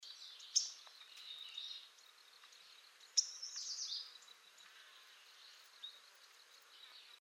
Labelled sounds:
Northern Waterthrush (Parkesia noveboracensis)
- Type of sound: call
- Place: San Bernardino National Wildlife Refuge, Cochise County, Arizona, United States
- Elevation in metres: 1100
- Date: 2015-05-10 09:33
- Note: individual No 2 today but No 1 not recorded; rare migrant in this area (but semi-regular)